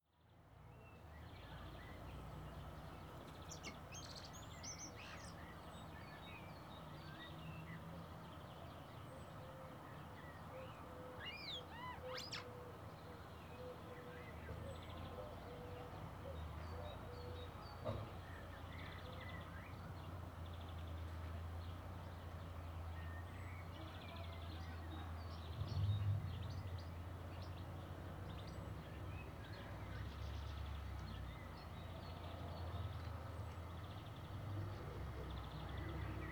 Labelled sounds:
Common Blackbird (Turdus merula)
- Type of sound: song, subsong
- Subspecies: merula
- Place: Hochdorf / Enz, Baden-Württemberg, Germany
- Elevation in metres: 360
- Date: 2022-03-20 15:46